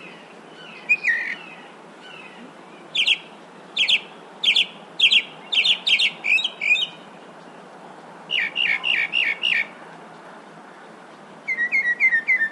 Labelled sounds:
Northern Mockingbird (Mimus polyglottos)
- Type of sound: song